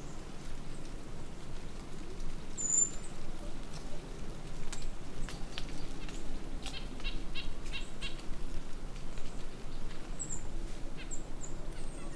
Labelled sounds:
Brown Creeper (Certhia americana)
- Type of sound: call